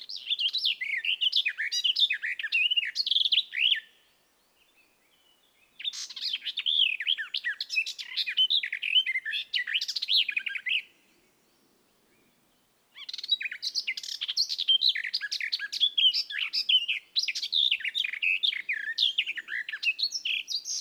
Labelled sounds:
Garden Warbler (Sylvia borin)
- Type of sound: song